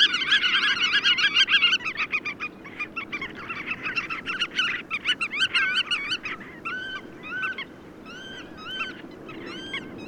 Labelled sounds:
Black-tailed Godwit (Limosa limosa)